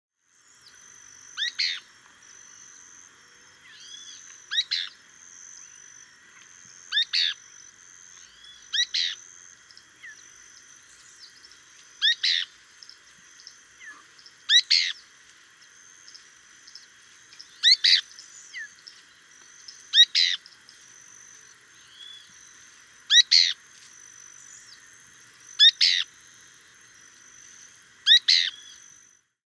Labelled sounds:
Pale-breasted Spinetail (Synallaxis albescens)